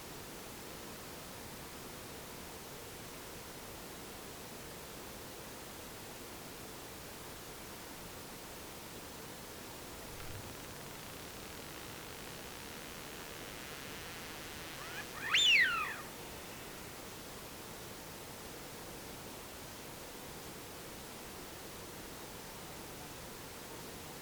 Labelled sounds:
Eurasian Wigeon (Mareca penelope)